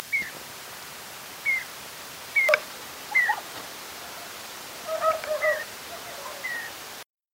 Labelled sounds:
Eurasian Dotterel (Charadrius morinellus)
- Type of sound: flight call
- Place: Bloemendaal, Bloemendaal, Noord-Holland, Netherlands
- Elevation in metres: 10
- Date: 1990-08-25 08:00